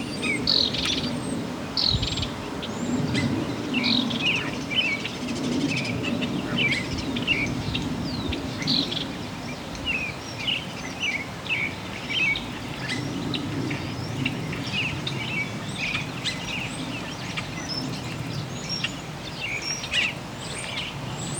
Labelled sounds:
Common Starling (Sturnus vulgaris)